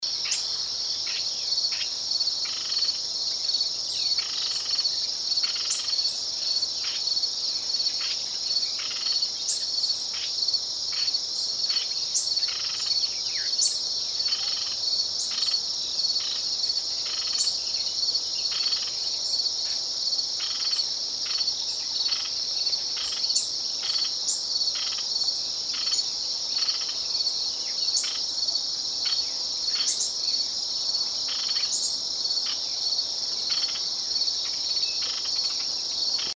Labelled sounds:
Carolina Wren (Thryothorus ludovicianus)
- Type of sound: call
- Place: Higbee Beach, Cape May, New Jersey, United States
- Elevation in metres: 0
- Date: 2012-09-09 07:30